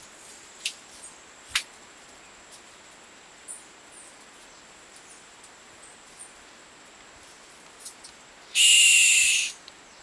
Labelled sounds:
Lita Woodpecker (Piculus litae)
- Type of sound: call